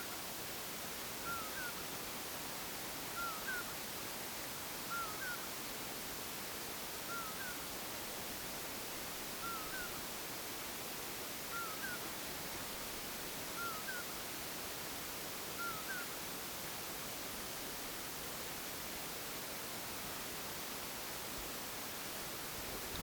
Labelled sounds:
Common Poorwill (Phalaenoptilus nuttallii)
- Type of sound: song